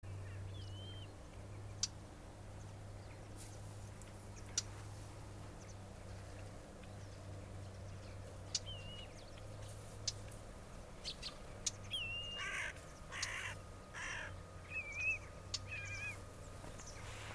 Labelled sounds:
Grey Plover (Pluvialis squatarola)
- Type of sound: flight call
- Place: Novocheboksarsk, gorod Novocheboksarsk, Chuvashia, Russian Federation
- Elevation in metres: 60
- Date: 2013-09-14 11:00